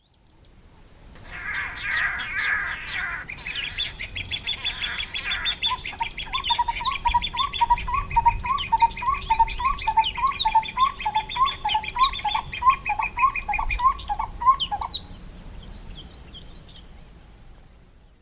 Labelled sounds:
Black-collared Barbet (Lybius torquatus)
- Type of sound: duet, song, duet song by pair
- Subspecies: bocagei
- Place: Chaminuka Lodge, Central Province, Zambia
- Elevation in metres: 1100
- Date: 2013-03-09 15:00